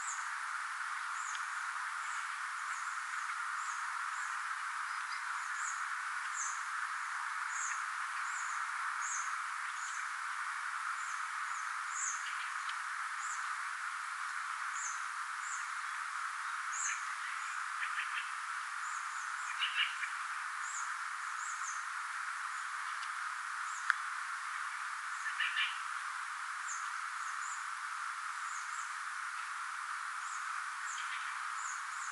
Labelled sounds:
Hawfinch (Coccothraustes coccothraustes)
- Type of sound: call